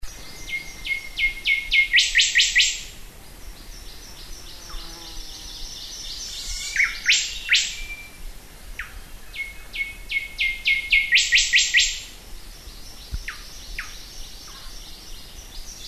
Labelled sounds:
Regent Whistler (Pachycephala schlegelii)
- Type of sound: song
- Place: Garden House, Arfak Mountains, Papua, Indonesia
- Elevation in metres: 1800
- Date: 2008-08-20